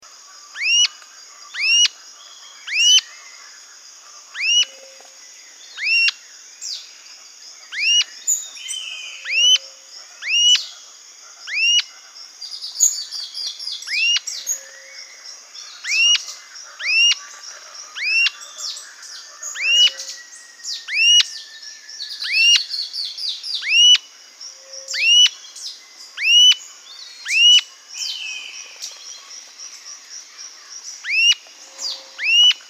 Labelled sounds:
Bluish-fronted Jacamar (Galbula cyanescens)
- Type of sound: call
- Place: Oceania, Madre de Dios, Peru
- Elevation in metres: 250
- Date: 2009-10-31 09:30